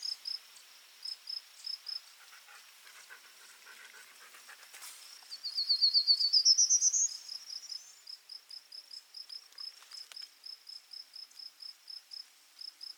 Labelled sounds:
Prairie Warbler (Setophaga discolor)
- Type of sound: song